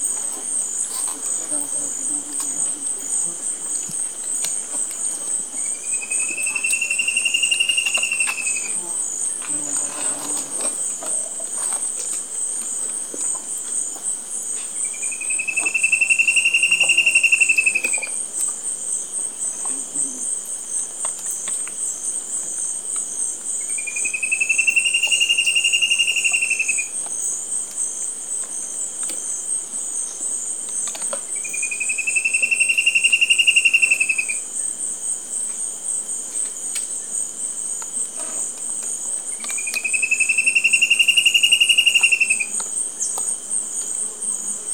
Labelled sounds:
Humaita Antbird (Myrmelastes humaythae)
- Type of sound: song